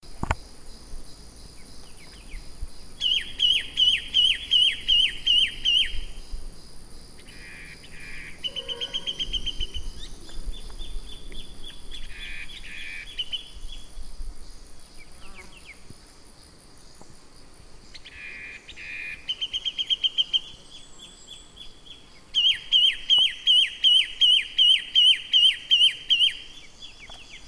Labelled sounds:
Himalayan Cutia (Cutia nipalensis)
- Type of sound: call
- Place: Morong, Bhutan
- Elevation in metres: 850
- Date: 2019-05-08 09:30